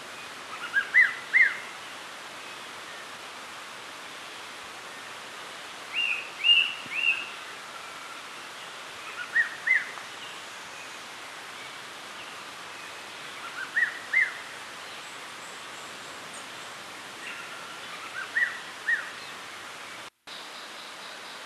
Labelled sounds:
Greyish Mourner (Rhytipterna simplex)